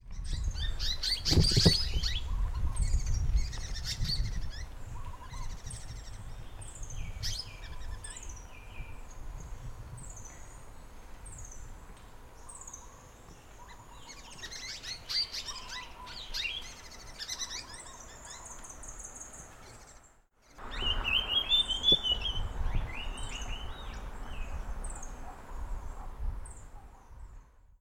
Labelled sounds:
Seychelles Paradise Flycatcher (Terpsiphone corvina)
- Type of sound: call, song
- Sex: male
- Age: juvenile
- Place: La Digue, Seychelles
- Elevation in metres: 10
- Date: 2019-10-20 15:00
- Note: Burst of calls and then a short clip of warbling song. Song is part of a louder burst but that spoilt by noise of passing traffic so only last refrain presented here; file cut to remove traffic noise. Four birds chasing each other; at least one a juvenile male moulting to adult plumage (and that is the bird delivering the song). Birds in slightly isolated tree with dense canopy, on field edge across track from good forest